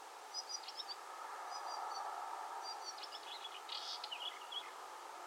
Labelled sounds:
Northern Wheatear (Oenanthe oenanthe)
- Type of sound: flight call, nocturnal flight call, song
- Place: Hov, Uppsala, Uppsala län, Sweden
- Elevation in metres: 30
- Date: 2022-05-15 00:07